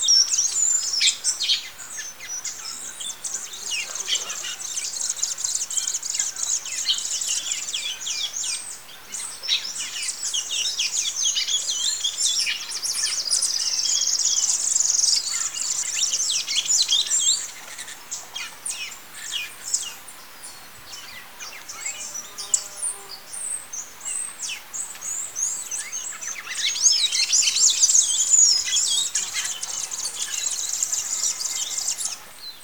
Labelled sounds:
Blue-grey Tanager (Thraupis episcopus)
- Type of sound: song